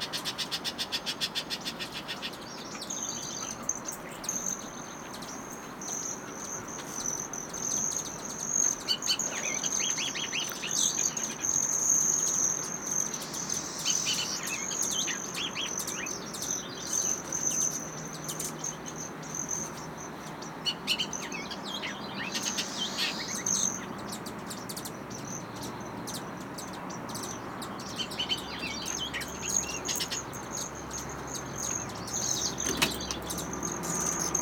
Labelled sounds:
Bullock's Oriole (Icterus bullockii)
- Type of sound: call